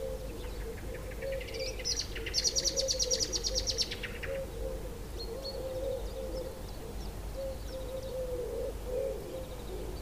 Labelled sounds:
Common Blackbird (Turdus merula)
- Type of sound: call
- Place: Roosendaal, Roosendaal, Noord-Brabant, Netherlands
- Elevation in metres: 10
- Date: 2020-04-19 07:20